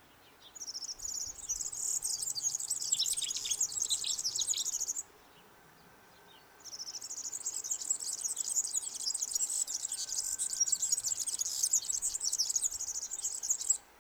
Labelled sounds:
European Serin (Serinus serinus)
- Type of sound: song